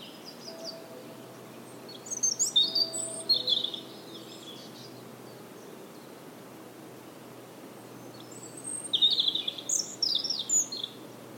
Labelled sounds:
European Robin (Erithacus rubecula)
- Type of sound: song